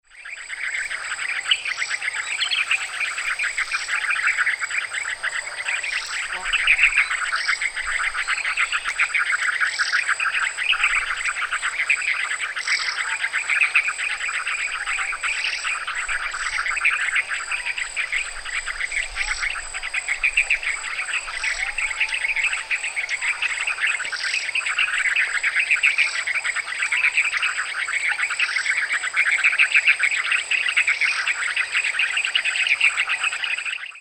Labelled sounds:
Yellow-vented Bulbul (Pycnonotus goiavier)
- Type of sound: song
- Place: Kratie, Cambodia
- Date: 2008-02-24